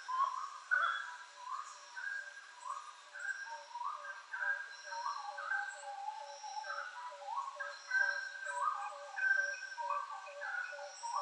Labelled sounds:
Grey-cowled Wood Rail (Aramides cajaneus)
- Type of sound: song